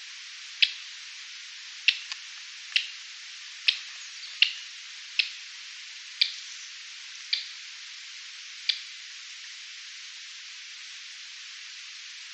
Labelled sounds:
Black-backed Woodpecker (Picoides arcticus)